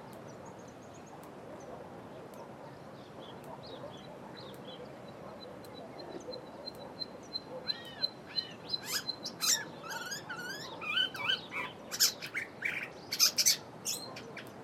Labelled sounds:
Icterine Warbler (Hippolais icterina)
- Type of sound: song